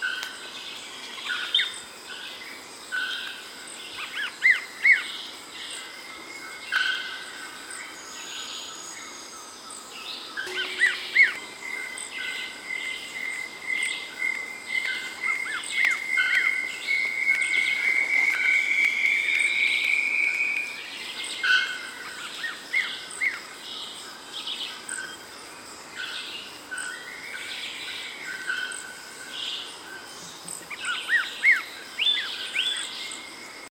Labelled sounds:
Greyish Mourner (Rhytipterna simplex)